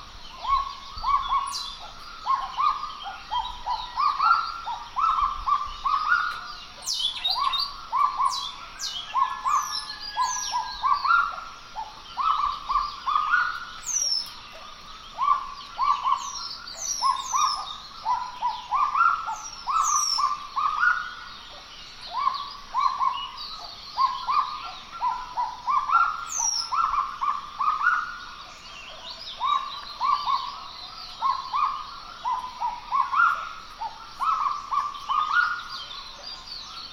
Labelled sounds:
Kagu (Rhynochetos jubatus)
- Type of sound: song